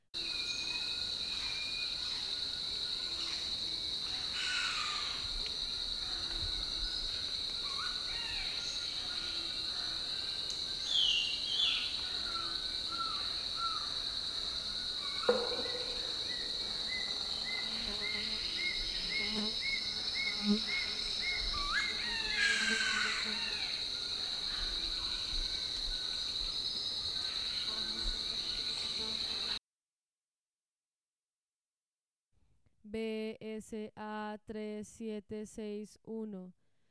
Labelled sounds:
Black Caracara (Daptrius ater)
- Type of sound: call
- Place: PNN Chiribiquete, Solano, Caquetá, Colombia
- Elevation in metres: 350
- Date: 2000-01-01